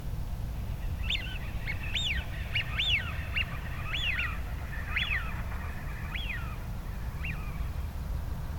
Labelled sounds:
Eurasian Wigeon (Mareca penelope)
- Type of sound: nocturnal flight call
- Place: Gorredijk, Opsterland, Friesland, Netherlands
- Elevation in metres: 0
- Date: 2022-03-30 05:30